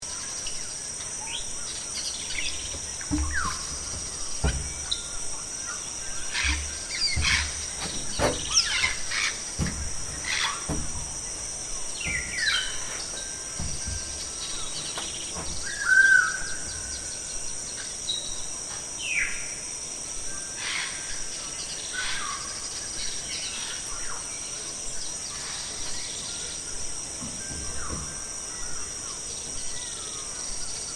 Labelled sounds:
Grey Parrot (Psittacus erithacus)
- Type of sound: song
- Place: Lobeke National Park, Gran Savanna, platform, Cameroon
- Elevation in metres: 400
- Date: 2019-03-14 16:30
- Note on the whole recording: Same group as XC492336, some minutes later